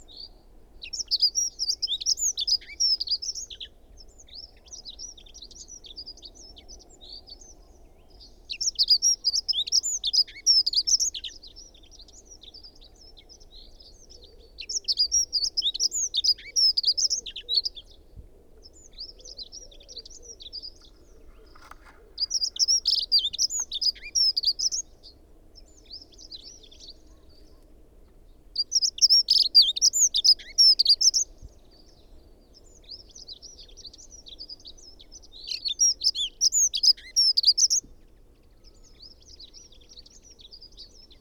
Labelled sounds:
Dunnock (Prunella modularis)
- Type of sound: song
- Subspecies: occidentalis
- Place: Ryedale District, (near Helperthorpe), North Yorkshire, England, United Kingdom
- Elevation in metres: 80
- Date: 2021-04-23 07:00